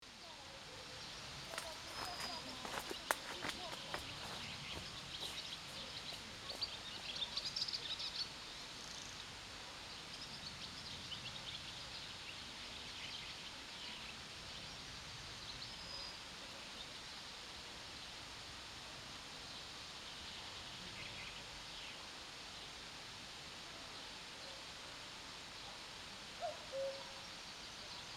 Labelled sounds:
Common Cuckoo (Cuculus canorus)
- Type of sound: song
- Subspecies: canorus
- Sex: male
- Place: Toky, Pidvolochys'kyi district, Ternopil's'ka oblast, Ukraine
- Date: 2019-05-27 19:47